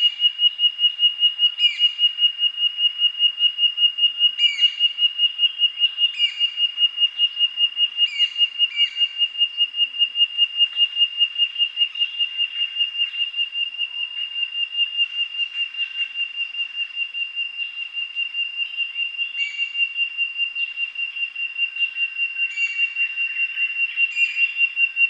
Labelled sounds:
Olive-green Camaroptera (Camaroptera chloronota)